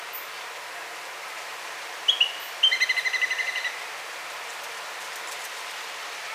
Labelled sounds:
Little Grebe (Tachybaptus ruficollis)
- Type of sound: nocturnal flight call
- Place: Montpellier, Hérault, Occitanie, France
- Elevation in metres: 40
- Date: 2023-05-01 22:00